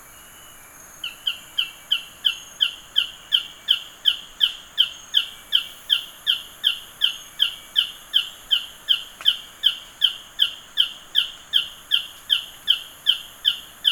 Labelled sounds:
Choco Tapaculo (Scytalopus chocoensis)
- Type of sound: song